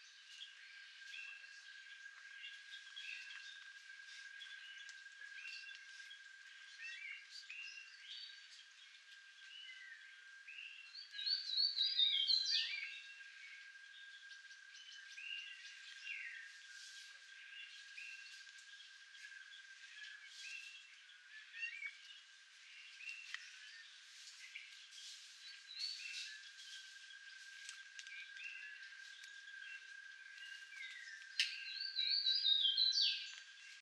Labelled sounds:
Fan-tailed Warbler (Basileuterus lachrymosus)
- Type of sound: song